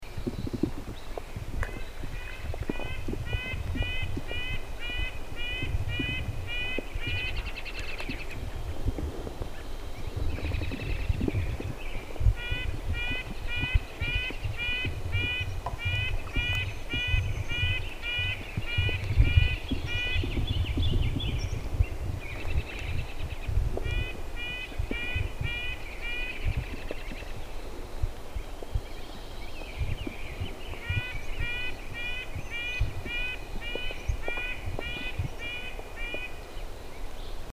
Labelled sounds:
Red-breasted Nuthatch (Sitta canadensis)
- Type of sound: call
- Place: Grand Teton National Park (near Moose), Teton, Wyoming, United States
- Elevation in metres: 2000
- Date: 2013-05-16 09:30